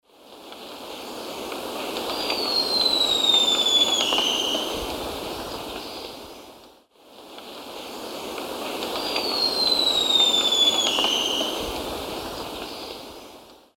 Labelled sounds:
Sharpbill (Oxyruncus cristatus)
- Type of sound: song
- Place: Morona-Santiago: w-slope Cord. de Cutucú, Ecuador
- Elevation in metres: 1250
- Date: 2002-08-21 10:45